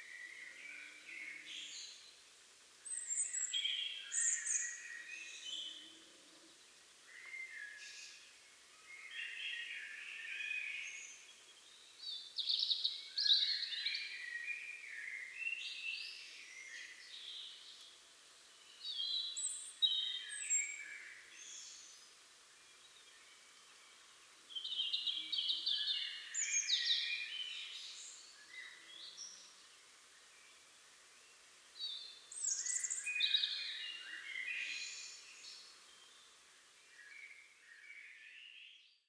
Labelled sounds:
European Robin (Erithacus rubecula)
- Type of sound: song